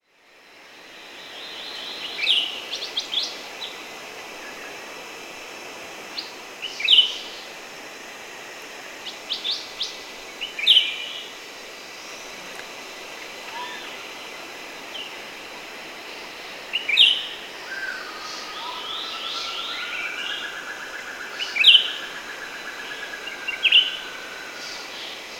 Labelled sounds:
Black-crested Bulbul (Rubigula flaviventris)
- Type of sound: song
- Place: Road to Waterfall, Khao Soi Dao Wildlife Sanctuary, Thailand
- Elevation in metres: 340
- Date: 2014-06-26 08:00